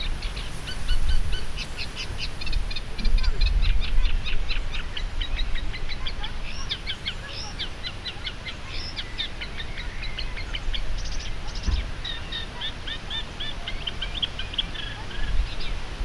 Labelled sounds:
Eurasian Reed Warbler (Acrocephalus scirpaceus)
- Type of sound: song
- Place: Hoogeveen, Hoogeveen, Drenthe, Netherlands
- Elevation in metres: 10
- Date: 2016-05-28 19:00